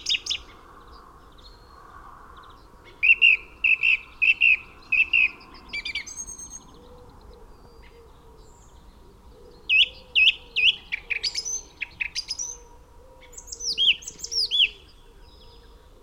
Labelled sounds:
Song Thrush (Turdus philomelos)
- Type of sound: song